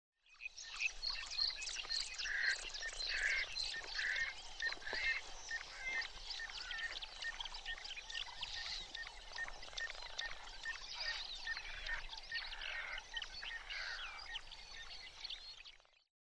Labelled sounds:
Clapperton's Spurfowl (Pternistis clappertoni)